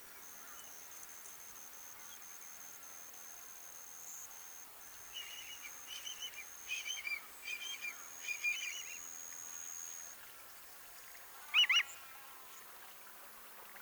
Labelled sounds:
Willet (Tringa semipalmata)